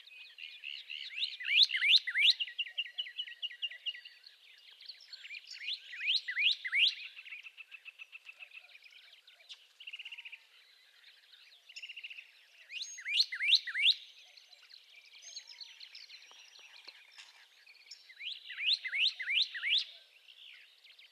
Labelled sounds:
Pyrrhuloxia (Cardinalis sinuatus)
- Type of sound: song